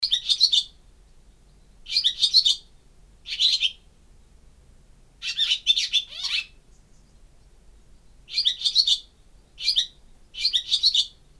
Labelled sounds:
Barn Swallow (Hirundo rustica)
- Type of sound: call
- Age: juvenile
- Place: Ryedale District (near Helperthorpe), North Yorkshire, England, United Kingdom
- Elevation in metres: 80
- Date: 2011-08-04 05:00
- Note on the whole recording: Barn swallow juvenile singing ..? parabolic